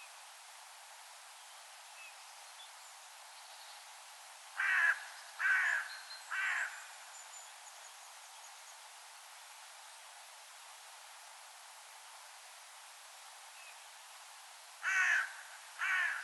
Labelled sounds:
Carrion Crow (Corvus corone)
- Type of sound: call